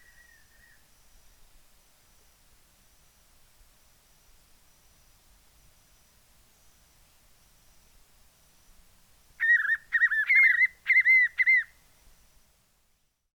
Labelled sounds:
Caatinga Puffbird (Nystalus maculatus)